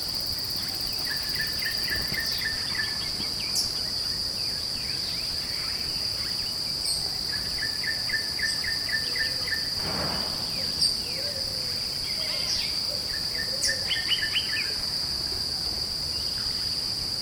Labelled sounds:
Blue-grey Saltator (Saltator coerulescens)